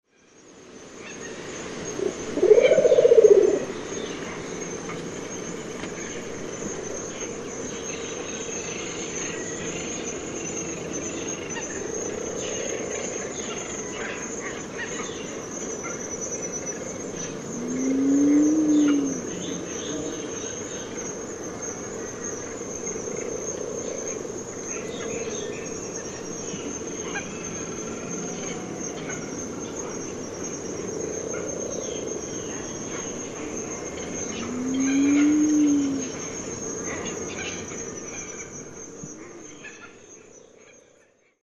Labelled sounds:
Pacific Imperial Pigeon (Ducula pacifica)
- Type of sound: call, song
- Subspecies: pacifica
- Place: Avatiu Valley, Avarua, Rarotonga, Cook Islands, New Zealand
- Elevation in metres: 200
- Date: 2012-08-01 15:59
- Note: Bird singing in dense hibiscus scrub and secondary forest on a hillside. Recording equipment: Telinga Pro 7 Stereo Dat Mic, Sound devices 702